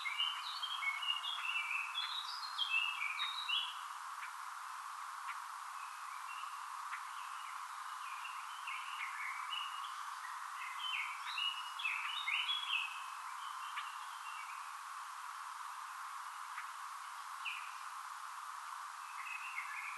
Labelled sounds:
Eurasian Blackcap (Sylvia atricapilla)
- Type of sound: song